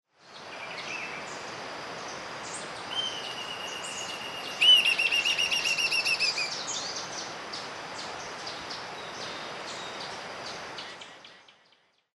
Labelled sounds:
Panamanian Flycatcher (Myiarchus panamensis)
- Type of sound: call
- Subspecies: actiosus
- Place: Tarcoles River mouth, Costa Rica
- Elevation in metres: 0
- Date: 2010-02-07 06:31
- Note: Call and response from a pair after playback of soft call. In mangroves